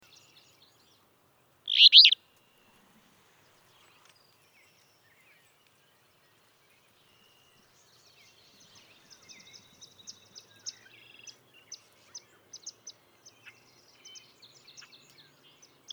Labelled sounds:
Alder Flycatcher (Empidonax alnorum)
- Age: adult
- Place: Munuscong Potholes, Chippewa County, Michigan, United States
- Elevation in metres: 190
- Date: 2021-05-29 09:05